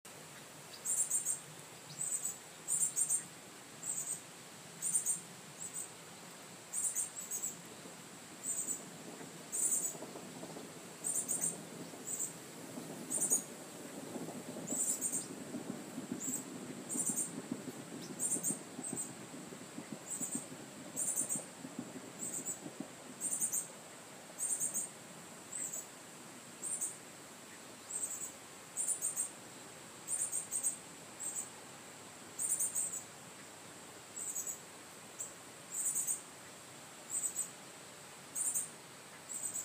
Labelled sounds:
Northern Cardinal (Cardinalis cardinalis)
- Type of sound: begging call
- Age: juvenile
- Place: Croton Point Park, Croton, New York, United States
- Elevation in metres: 10
- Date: 2014-08-11 15:00
- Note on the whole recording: At least two fledged juvenile Cardinals begging for food from Adult male